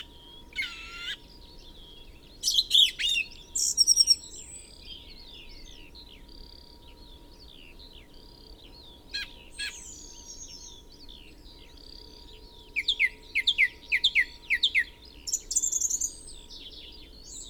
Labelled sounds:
Song Thrush (Turdus philomelos)
- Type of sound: song